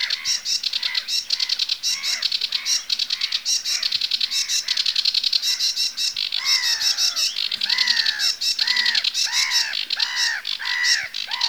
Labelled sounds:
Sedge Warbler (Acrocephalus schoenobaenus)
- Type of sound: song